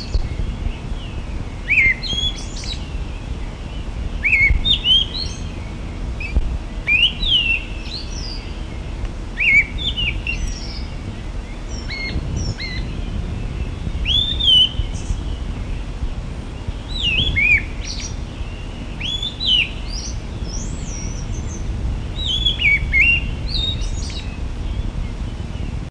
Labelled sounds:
Great Thrush (Turdus fuscater)
- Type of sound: song